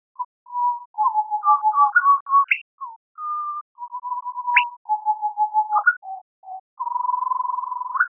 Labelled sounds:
Rufous-and-white Wren (Thryophilus rufalbus)
- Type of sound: song
- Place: Santa Rosa National Park, Costa Rica